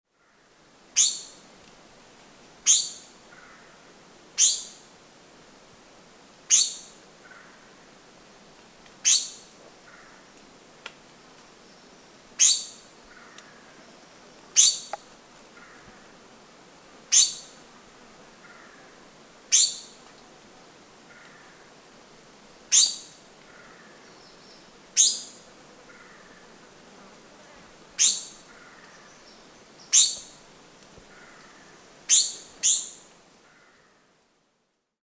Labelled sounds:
Black-cheeked Gnateater (Conopophaga melanops)
- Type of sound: chamado
- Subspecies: melanops
- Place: RPPN Cafundó, Brazil
- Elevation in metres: 100
- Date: 2018-04-13 10:35